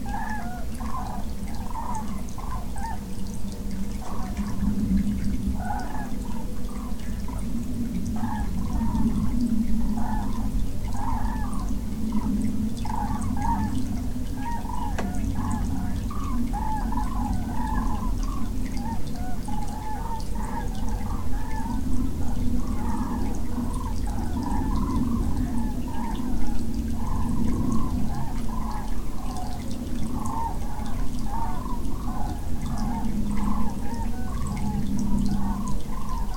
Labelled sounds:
Common Crane (Grus grus)